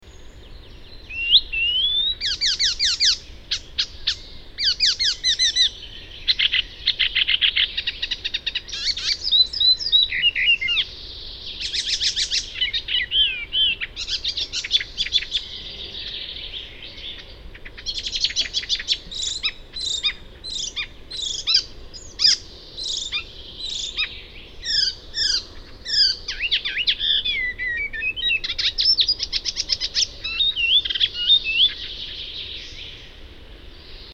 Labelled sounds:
Icterine Warbler (Hippolais icterina)
- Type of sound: song
- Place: Årike fyris (near Uppsala), Uppsala, Uppsala län, Sweden
- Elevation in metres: 0
- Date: 2019-06-01 06:25
- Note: In tree canopy 20 m away